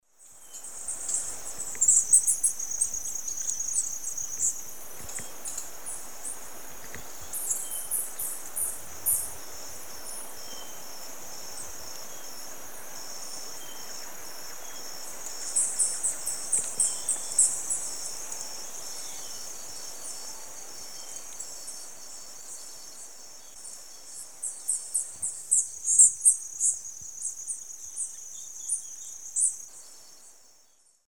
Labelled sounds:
Yellow-throated Bush Tanager (Chlorospingus flavigularis)
- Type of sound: call
- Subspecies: flavigularis
- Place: Napo: km 11.6 Narupa-Loreto road, Ecuador
- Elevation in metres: 1350